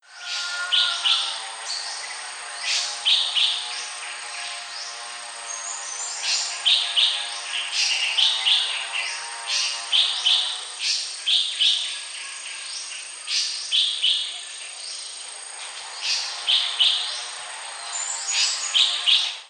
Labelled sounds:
Ashy Drongo (Dicrurus leucophaeus)
- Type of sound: call
- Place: Phnom Penh, Lvea Em, Kandal Province, Cambodia
- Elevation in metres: 10
- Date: 2019-10-28 07:30